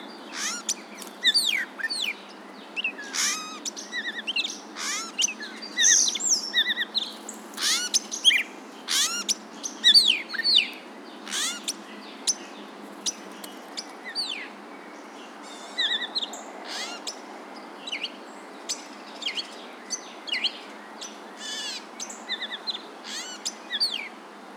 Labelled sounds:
Grey Catbird (Dumetella carolinensis)
- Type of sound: song
- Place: Greenville, Pitt County, North Carolina, United States
- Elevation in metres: 10
- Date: 2024-04-24 15:30